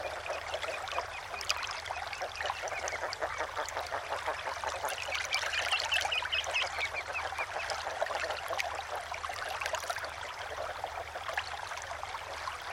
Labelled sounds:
Common Eider (Somateria mollissima)
- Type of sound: call
- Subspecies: borealis
- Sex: female
- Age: juvenile
- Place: Ny-Ålesund, Svalbard, Norway
- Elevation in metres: 0
- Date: 2014-07-07 21:00
- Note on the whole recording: Zoom H6 Telinga stereo Birds on the sea